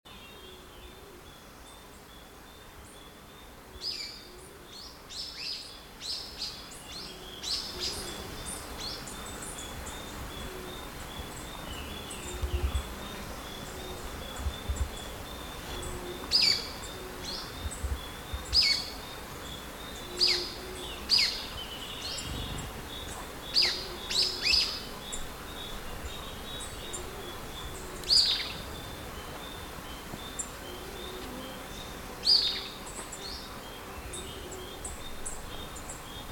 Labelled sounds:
Golden-crowned Flycatcher (Myiodynastes chrysocephalus)
- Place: Vereda El Laurel, Hacienda Termópilas, Colombia
- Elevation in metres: 2250
- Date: 2002-02-27